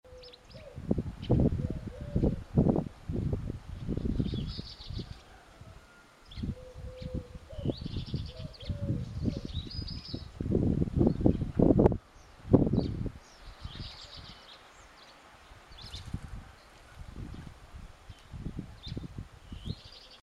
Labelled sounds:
Eurasian Collared Dove (Streptopelia decaocto)
- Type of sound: song
- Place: Toky, Pidvolochys'kyi district, Ternopil's'ka oblast, Ukraine
- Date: 2020-04-09 14:34